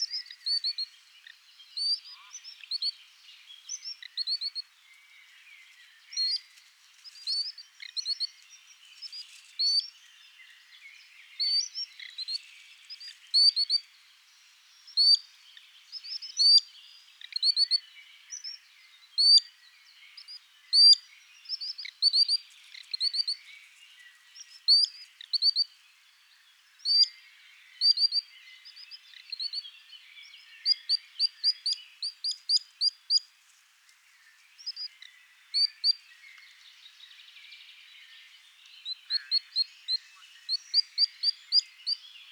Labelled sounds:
Common Sandpiper (Actitis hypoleucos)